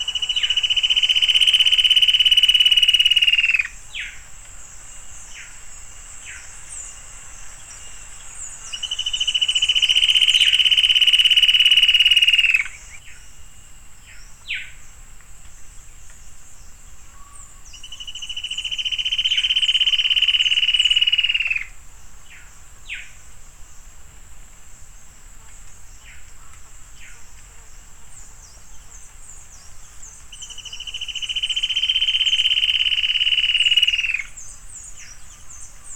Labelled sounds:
White-browed Antbird (Myrmoborus leucophrys)
- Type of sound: song